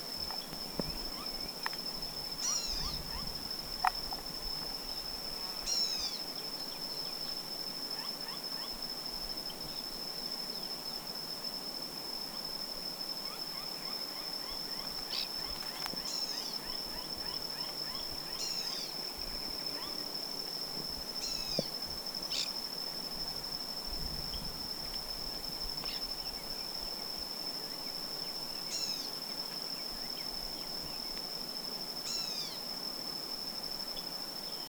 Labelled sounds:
Tropical Gnatcatcher (Polioptila plumbea)
- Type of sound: call